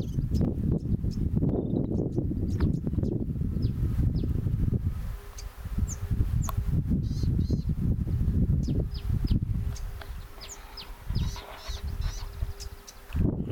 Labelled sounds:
Dusky Sunbird (Cinnyris fuscus)
- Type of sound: call